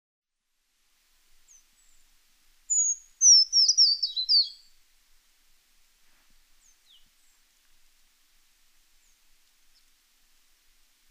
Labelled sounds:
Brown Creeper (Certhia americana)
- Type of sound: song
- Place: Chiabal, Huehuetenango, Guatemala
- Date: 2024-02-16 08:00